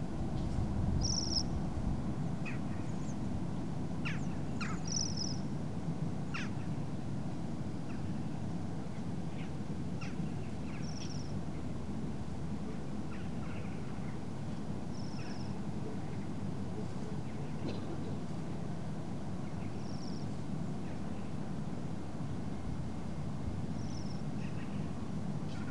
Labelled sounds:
Bohemian Waxwing (Bombycilla garrulus)
- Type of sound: flight call